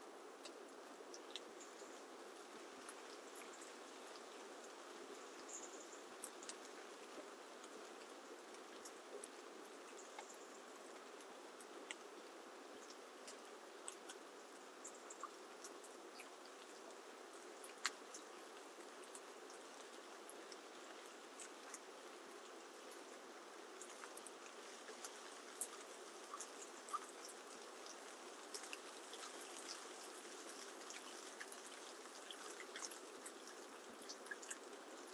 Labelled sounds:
European Robin (Erithacus rubecula)
- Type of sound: call